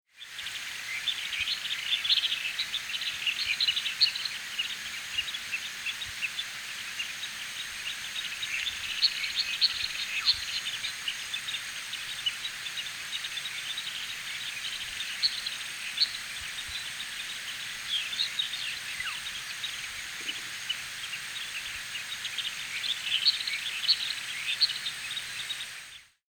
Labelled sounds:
Collared Plover (Charadrius collaris)
- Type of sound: call
- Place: Padre Island near Cumaceba lodge, Loreto, Peru
- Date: 2010-07-30 6:30